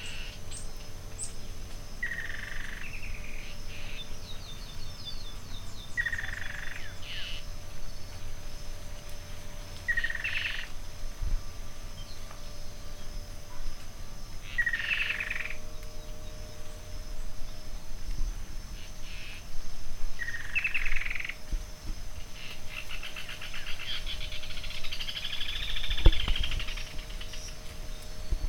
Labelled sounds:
Black-and-white Antbird (Myrmochanes hemileucus)
- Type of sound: song